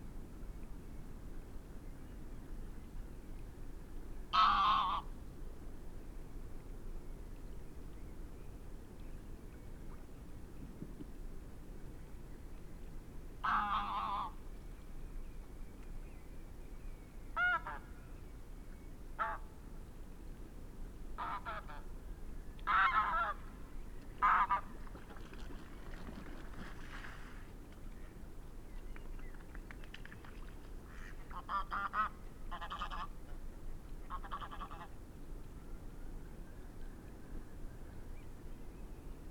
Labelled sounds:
Greylag Goose (Anser anser)
- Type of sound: call